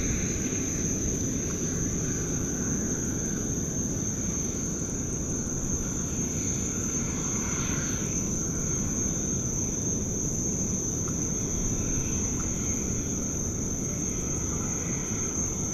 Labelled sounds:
Silver-Bell Cricket (Gryllodinus kerkennensis)
- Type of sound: calling song